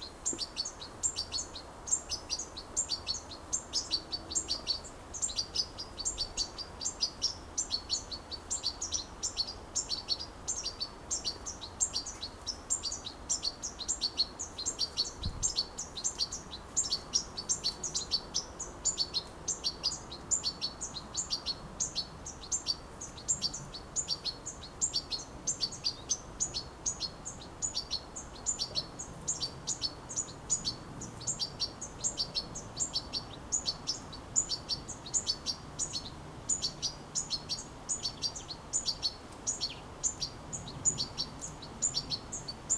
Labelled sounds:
European Goldfinch (Carduelis carduelis)